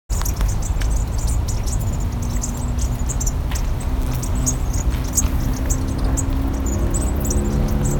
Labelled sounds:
American Bushtit (Psaltriparus minimus)
- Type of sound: call
- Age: adult
- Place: Wedgwood, Seattle, King County, Washington, United States
- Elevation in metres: 100
- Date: 2020-03-16 17:10
- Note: Recorded with Voice Record Pro on iPhone7, normalized to -3dB and converted to mp3. Beginning and end trimmed to remove noises by the recordist but otherwise no modifications. Flock was foraging in shrubs and evergreen trees in our residential neighborhood